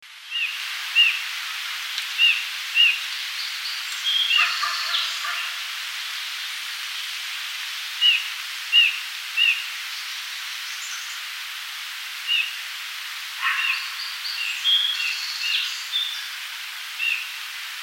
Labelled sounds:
White-breasted Nuthatch (Sitta carolinensis)
- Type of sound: call
- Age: adult
- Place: Kelley Point Park, North Portland, Multnomah County, Oregon, United States
- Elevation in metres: 10
- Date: 2019-04-28 15:18